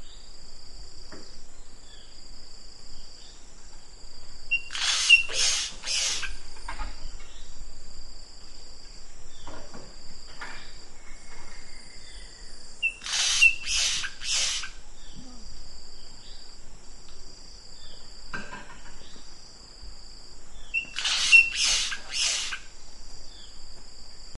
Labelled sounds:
Yellow-rumped Cacique (Cacicus cela)
- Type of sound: song